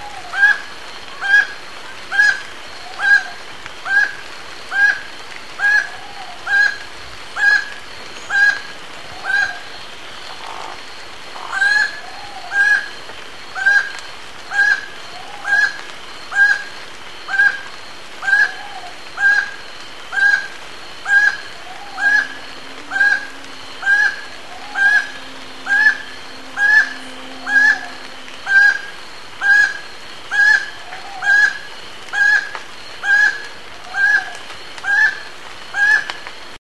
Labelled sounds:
Chestnut-tipped Toucanet (Aulacorhynchus derbianus)
- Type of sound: call